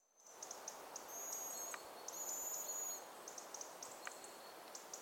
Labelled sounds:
Eurasian Pygmy Owl (Glaucidium passerinum)
- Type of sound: begging call
- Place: 100 meters north intersection Ebbegärdevägen/Bovekärrsvägen, Böle kronpark, Kalmar, Sweden
- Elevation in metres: 0
- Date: 2018-07-12 09:30